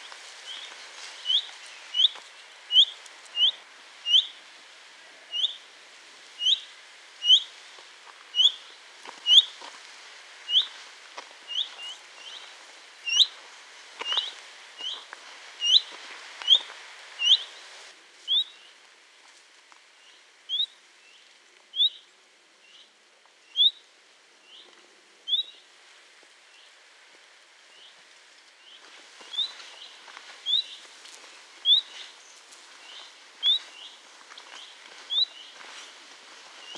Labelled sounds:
Common Redstart (Phoenicurus phoenicurus)